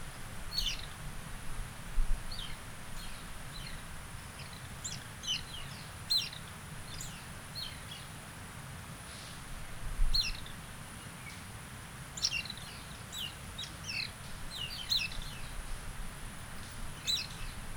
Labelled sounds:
Golden-collared Manakin (Manacus vitellinus)